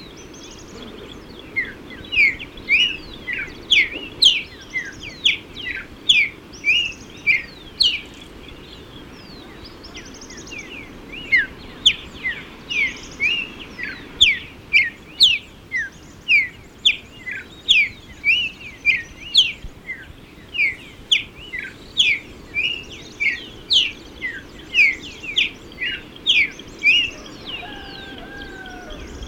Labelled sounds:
Streaked Saltator (Saltator striatipectus)
- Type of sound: song